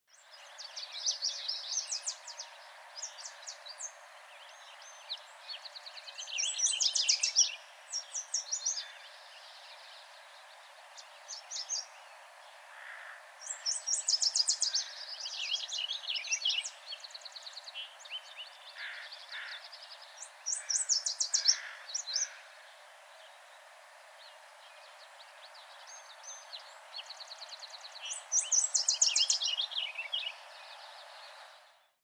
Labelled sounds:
American Yellow Warbler (Setophaga aestiva)
- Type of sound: song
- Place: La Conner, WA, United States
- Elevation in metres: 2
- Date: 2009-05-09 8:10